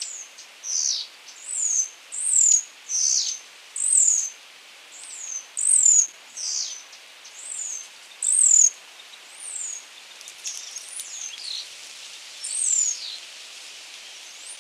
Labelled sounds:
Mountain Wren (Troglodytes solstitialis)